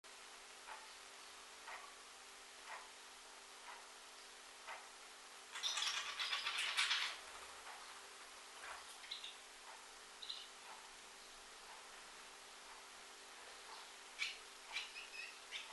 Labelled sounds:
Barn Swallow (Hirundo rustica)
- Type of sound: call, flight call, song
- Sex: female, male
- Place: chiclana, cádiz, andalucía, Spain
- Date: 2017-02-27
- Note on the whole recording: Construyendo el nido. Esta pareja cría en la lámpara del salón de una amiga, y es el segundo año que lo hacen allí. El hábitat es una serie de casas dispersas intercaladas con fragmentos de campo